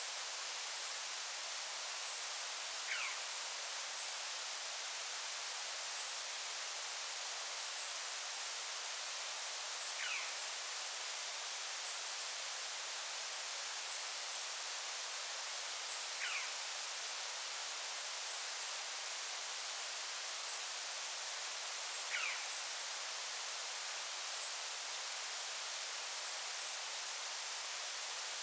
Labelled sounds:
Australian Owlet-nightjar (Aegotheles cristatus)
- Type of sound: call